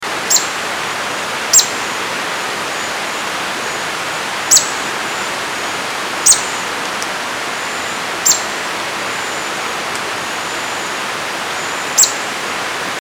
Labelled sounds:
Dusky Leaftosser (Sclerurus obscurior)
- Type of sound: alarm call
- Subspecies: macconnelli
- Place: Roura, Cacao, French Guiana
- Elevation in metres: 150
- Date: 2010-07-07 08:20